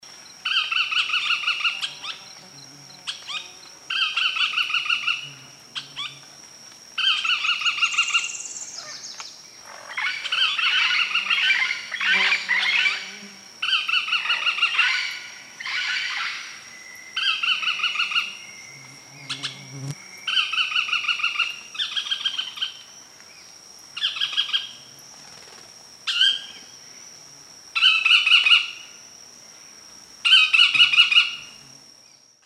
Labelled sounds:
White-eyed Foliage-gleaner (Automolus leucophthalmus)
- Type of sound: call, song
- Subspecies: sulphurascens
- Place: Reserva Natural da Vale - Linhares, Espirito Santo, Brazil
- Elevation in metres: 40
- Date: 2001-01-15 07:35